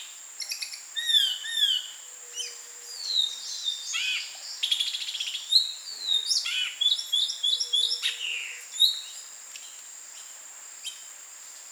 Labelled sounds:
Epaulet Oriole (Icterus cayanensis)
- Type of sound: song